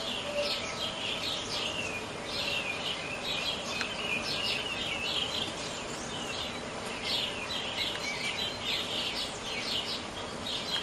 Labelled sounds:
Song Thrush (Turdus philomelos)
- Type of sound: song